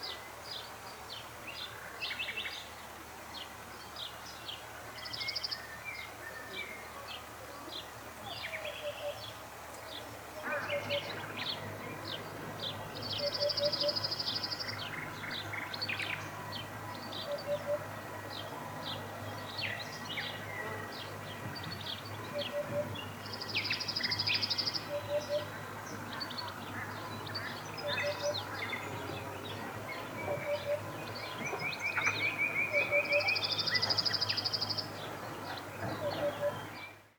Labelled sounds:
Eurasian Hoopoe (Upupa epops)
- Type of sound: song